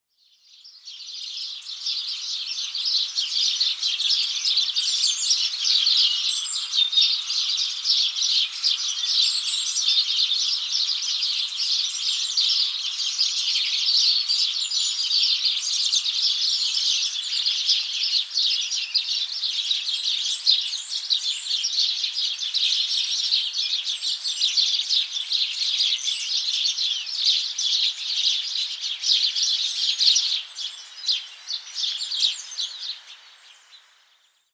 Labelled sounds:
House Sparrow (Passer domesticus)
- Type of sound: call
- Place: Route du Pré (near Saint-Nazaire), Loire-Atlantique, Pays de la Loire, France
- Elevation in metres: 0
- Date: 2024-03-16 18:00